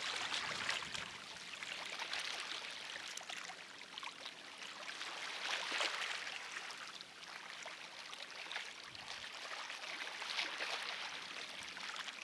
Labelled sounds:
Dunlin (Calidris alpina)
- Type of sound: call